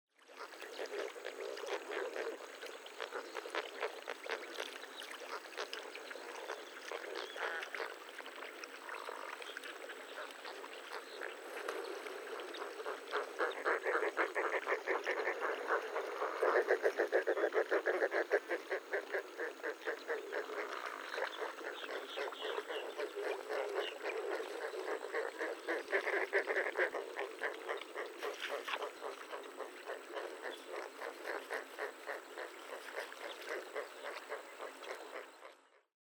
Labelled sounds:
Roseate Spoonbill (Platalea ajaja)
- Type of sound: call
- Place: Viera Wetlands, Florida, United States
- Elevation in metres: 10
- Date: 2013-11-18 10:23
- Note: 1/2 dozen Roseate Spoonbills from a large and highly concentrated wading bird flock feeding on the fish concentrated in the almost dried up pond